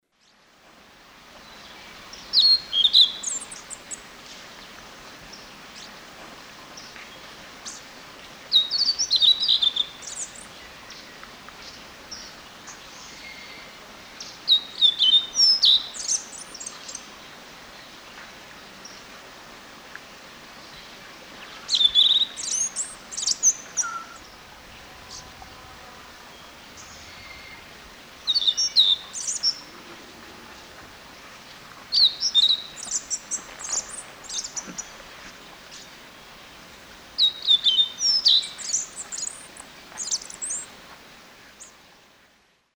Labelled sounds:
Andean Slaty Thrush (Turdus nigriceps)
- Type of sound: song
- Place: Loja: SE of Celica, Ecuador
- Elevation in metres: 1550